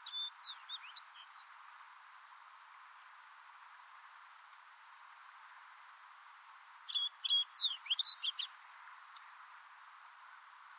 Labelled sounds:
Snow Bunting (Plectrophenax nivalis)
- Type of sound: song